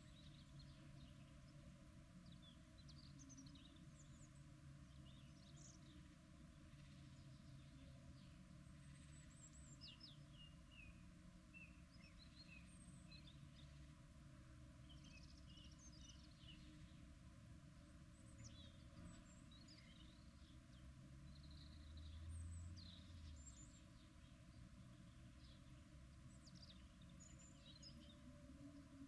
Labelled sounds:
Song Thrush (Turdus philomelos)
- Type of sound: song